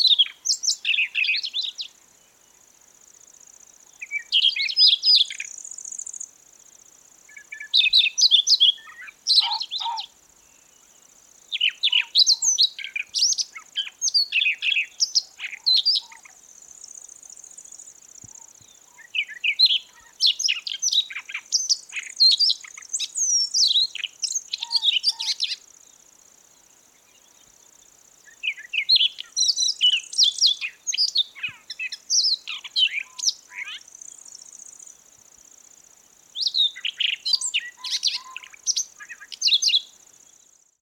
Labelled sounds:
Siberian Rubythroat (Calliope calliope)
- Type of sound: song